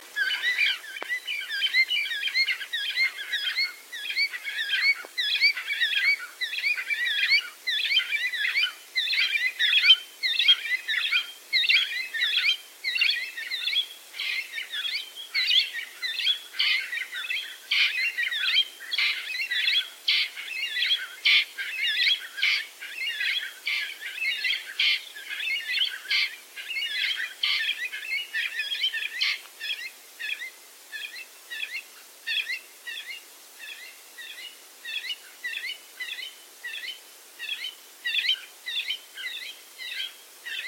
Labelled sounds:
Szechenyi's Monal-Partridge (Tetraophasis szechenyii)
- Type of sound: song
- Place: Qinghai; Nanqian Forest, China
- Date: 2005-06-12
- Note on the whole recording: Previously published on AVoCet as AV4332. Certainty: not specifically indicated; recordist normally sees birds recorded and indicates if any question. GPS: Threatened Birds of Asia. Habitat: in scrubby slope with scattered conifers